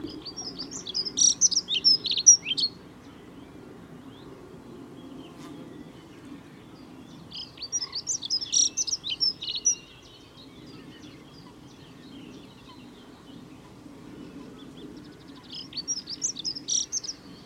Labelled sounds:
Dunnock (Prunella modularis)
- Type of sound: song
- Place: Bréhal, Manche, Normandie, France
- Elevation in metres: 0
- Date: 2022-04-13 15:30